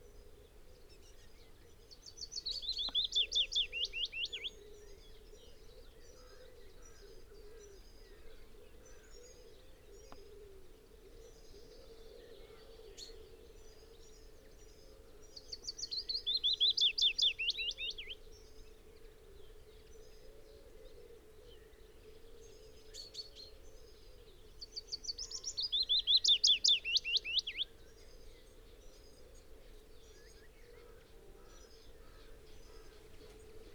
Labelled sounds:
Willow Warbler (Phylloscopus trochilus)
- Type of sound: song
- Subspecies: trochilus
- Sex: male
- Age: adult
- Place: Ryedale District (near West Lutton), North Yorkshire, England, United Kingdom
- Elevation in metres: 90
- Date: 0202-05-07 07:16